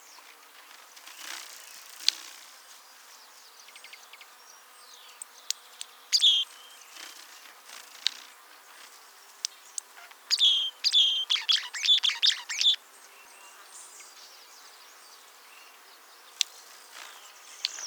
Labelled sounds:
Spot-throated Hummingbird (Thaumasius taczanowskii)
- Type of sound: song